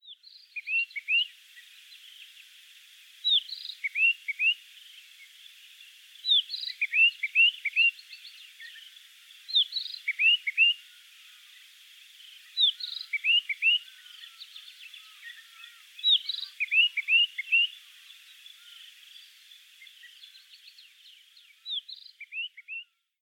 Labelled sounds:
White-browed Scrub Robin (Cercotrichas leucophrys)
- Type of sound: call
- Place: City of Matlosana, Southern DC, North West, South Africa
- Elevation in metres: 1400
- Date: 2020-02-08 05:30
- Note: Calling from thornveld